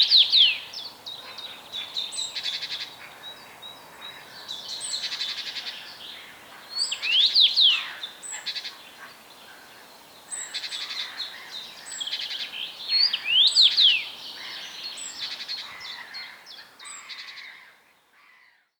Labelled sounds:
Common Rosefinch (Carpodacus erythrinus)
- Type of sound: song